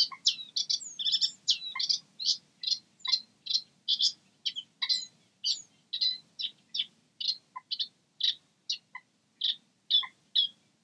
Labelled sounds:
Eurasian Reed Warbler (Acrocephalus scirpaceus)
- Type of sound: song